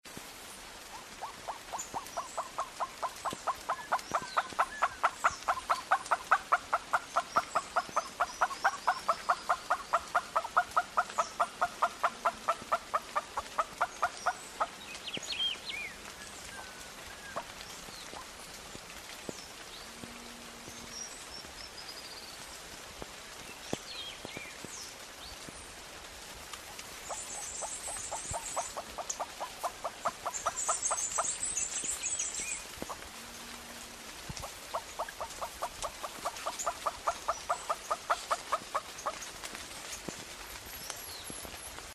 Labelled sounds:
Bearded Guan (Penelope barbata)
- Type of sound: Alarm Call
- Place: PUEAR UNL, Loja., Ecuador
- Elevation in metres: 2270
- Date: 2012-05-12 09:30